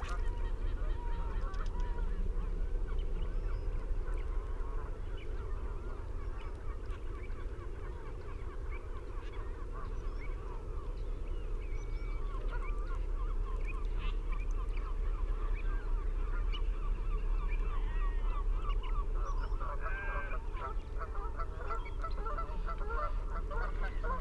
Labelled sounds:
Canada Goose (Branta canadensis)
- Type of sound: call